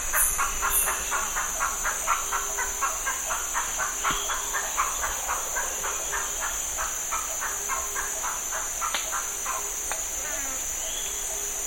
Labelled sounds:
Malayan Peacock-Pheasant (Polyplectron malacense)
- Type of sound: song
- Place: Taman Negara, Sungai Relau, Merapoh, Pahang, Malaysia
- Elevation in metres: 180
- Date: 2014-08-02 16:00